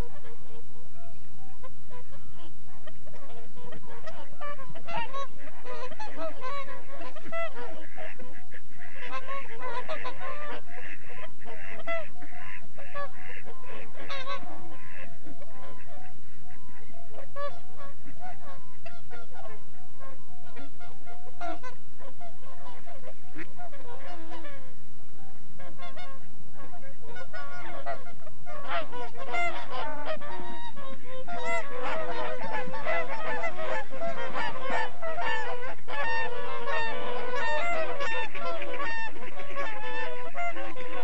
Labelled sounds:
Whooper Swan (Cygnus cygnus)
- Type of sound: nocturnal flight call